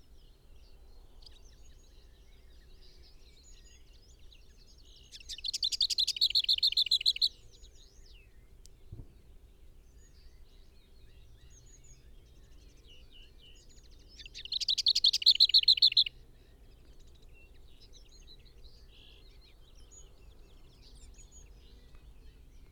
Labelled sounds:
Lesser Whitethroat (Curruca curruca)
- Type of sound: song